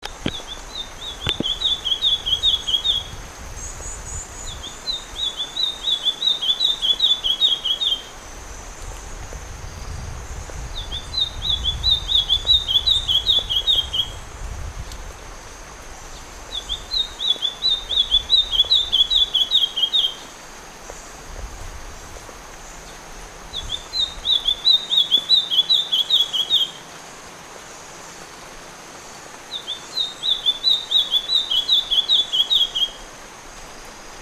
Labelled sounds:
Olive-crowned Yellowthroat (Geothlypis semiflava)
- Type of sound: song
- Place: 3 km NE of Junin, Barbacoas, Nariño, Colombia
- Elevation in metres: 950
- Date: 2016-08-14 11:00